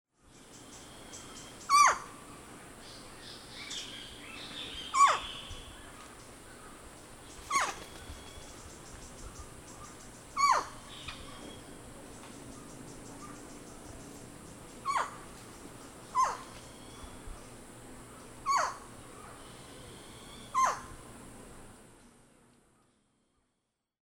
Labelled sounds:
Montezuma Oropendola (Psarocolius montezuma)
- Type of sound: call
- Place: La Selva Biological Station, Sarapiqui, Heredia, Costa Rica
- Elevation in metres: 60
- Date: 2017-07-13 13:20
- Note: Calls from one individual from a large flock of oropendolas moving through the middle level of the forest along the river foraging in bromeliads